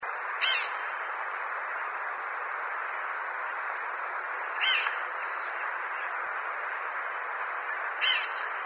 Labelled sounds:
Golden-winged Cacique (Cacicus chrysopterus)
- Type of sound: call
- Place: Alarachi, Tarija, Bolivia
- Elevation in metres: 1850
- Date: 2004-05-09 7:04